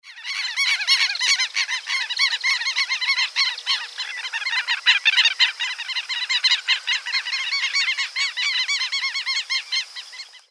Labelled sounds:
Southern Lapwing (Vanellus chilensis)
- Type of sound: song
- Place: Reserva El Bagual, Formosa, Argentina